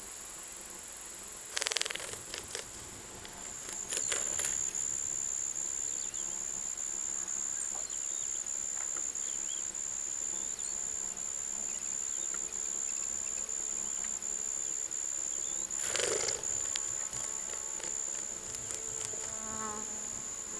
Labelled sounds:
Cock-tailed Tyrant (Alectrurus tricolor)
- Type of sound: call
- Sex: male
- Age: adult
- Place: Exaltacion (near Palmira), Yacuma, Departamento del Beni, Bolivia
- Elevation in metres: 140
- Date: 2023-08-30 07:58
- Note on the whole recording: on this sound track once a call and several wing-beat "drums"